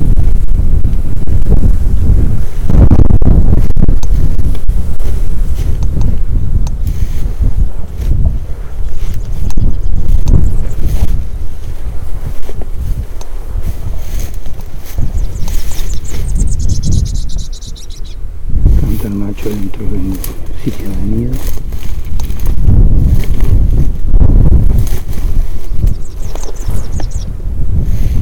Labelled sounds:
Greater Yellow Finch (Sicalis auriventris)
- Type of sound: song